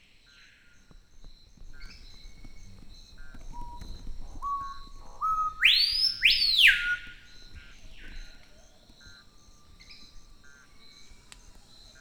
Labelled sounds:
Screaming Piha (Lipaugus vociferans)
- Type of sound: song
- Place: Los Indios, Pando, BO, Bolivia
- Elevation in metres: 150
- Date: 2005-10-10 08:40
- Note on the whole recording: track T133. Habitat: Tall riverine forest. Weather: Clear, humid. Perch height: 8m. Distance to observer: 20m. Id-ed by: voice. Sex of main vocalizer: M. Number vocalizing: 1